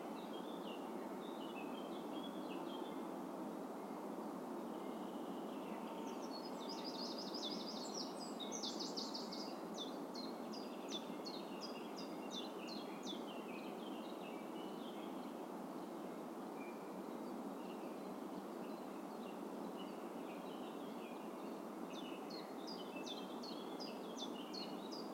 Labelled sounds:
Eurasian Blackcap (Sylvia atricapilla)
- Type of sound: song